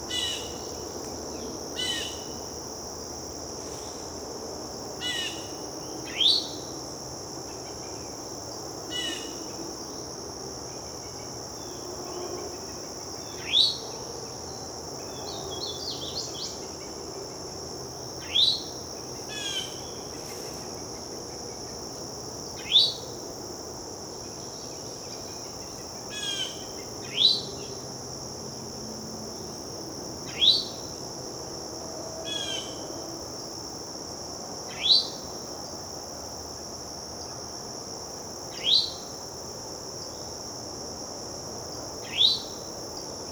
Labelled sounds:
Eastern Towhee (Pipilo erythrophthalmus)